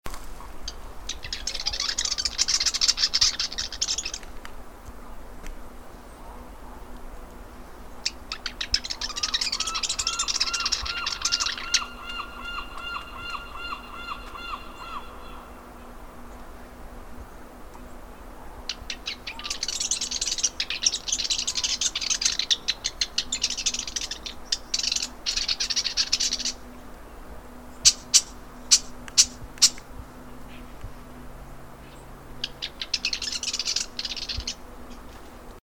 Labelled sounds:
Marsh Wren (Cistothorus palustris)
- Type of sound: call,song
- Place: Rocky Point Bird Observatory, Metchosin, Vancouver Island, BC, Canada
- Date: 2012-08-13 05:52
- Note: juvenile male Recorded on a Marantz PMD661 recorder using a Sennheiser ME66 microphone